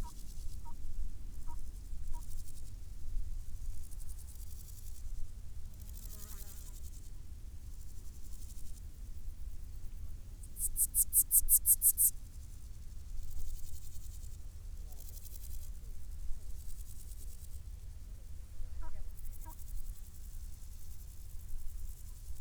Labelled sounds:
Mieg's Saddle Bush-cricket (Neocallicrania miegii)
- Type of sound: calling song